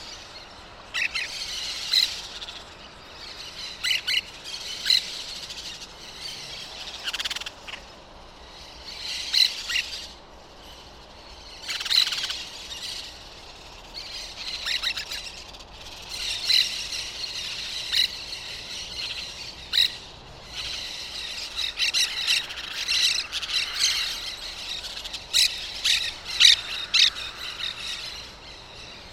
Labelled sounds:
Yellow-chevroned Parakeet (Brotogeris chiriri)
- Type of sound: call